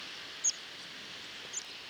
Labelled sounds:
Buff-bellied Pipit (Anthus rubescens)
- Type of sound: flight call
- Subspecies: rubescens
- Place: Arrondissement de Quimper (near Île-de-Sein), Finistère, Bretagne, France
- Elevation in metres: 10
- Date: 2023-10-04 09:30